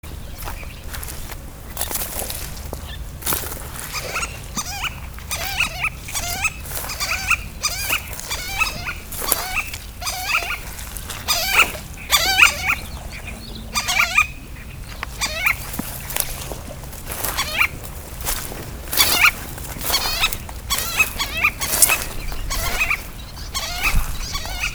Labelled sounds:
White-tailed Lapwing (Vanellus leucurus)
- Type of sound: flight call
- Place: Karaulbazar District, Bukhara Province, Uzbekistan
- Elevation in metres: 220
- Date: 2014-05-08 08:30